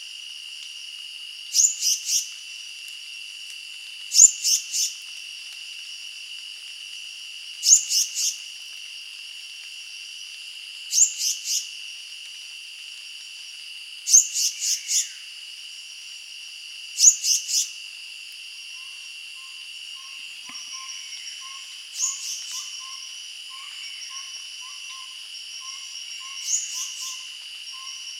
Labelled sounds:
Black-naped Monarch (Hypothymis azurea)